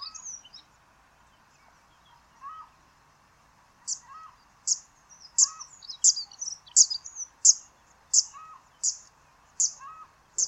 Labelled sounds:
Dunnock (Prunella modularis)
- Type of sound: song